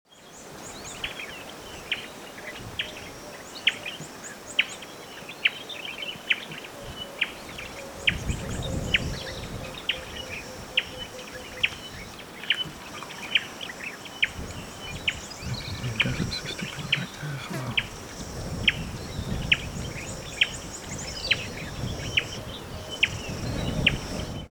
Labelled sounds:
Grey Wren-Warbler (Calamonastes simplex)
- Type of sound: song
- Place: Tsavo West NP (north), Kenya
- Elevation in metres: 850
- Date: 2017-04-02 12:45